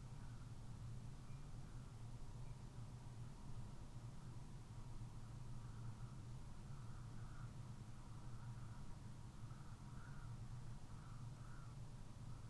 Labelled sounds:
Tawny Owl (Strix aluco)
- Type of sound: call